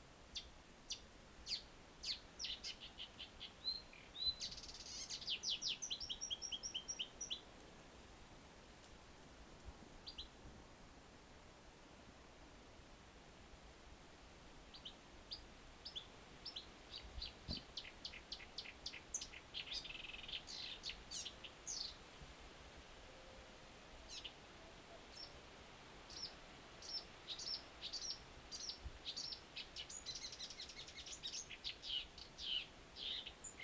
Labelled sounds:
Marsh Warbler (Acrocephalus palustris)
- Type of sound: song